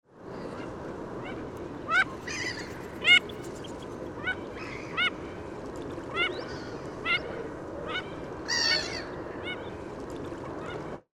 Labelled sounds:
Mandarin Duck (Aix galericulata)
- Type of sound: flight call
- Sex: female
- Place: Warszawa, Warszawa, mazowieckie, Poland
- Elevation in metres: 80
- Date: 2018-03-17 17:00